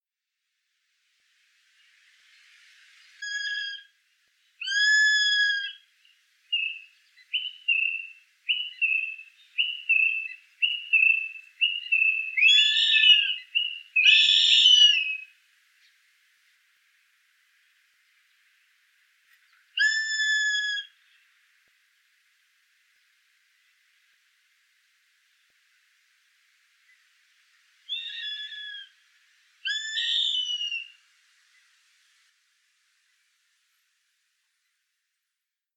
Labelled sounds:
Black Sparrowhawk (Accipiter melanoleucus)
- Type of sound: call
- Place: Klerksdorp, Southern DC, North West, South Africa
- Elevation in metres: 1400
- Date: 2018-10-14 15:00
- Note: Much background noise removed. In large bluegum stand